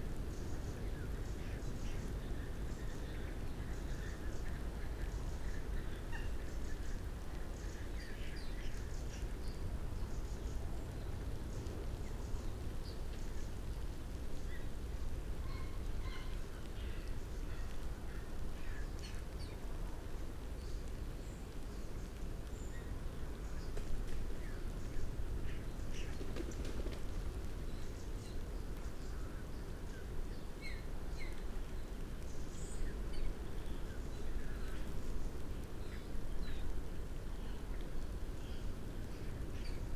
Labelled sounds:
Common Pheasant (Phasianus colchicus)